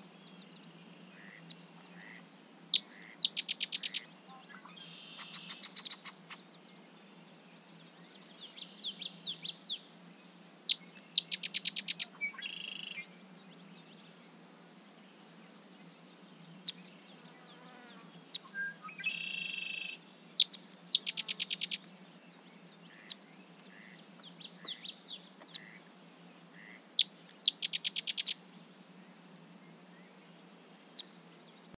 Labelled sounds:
Sedge Wren (Cistothorus stellaris)
- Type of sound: song